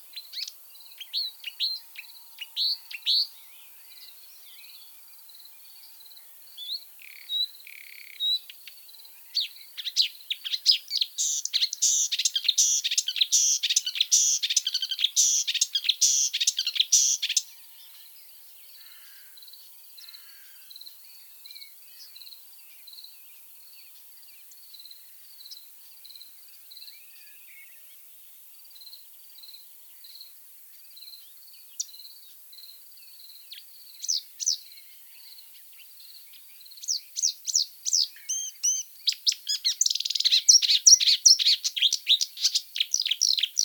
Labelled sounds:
Marsh Warbler (Acrocephalus palustris)
- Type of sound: song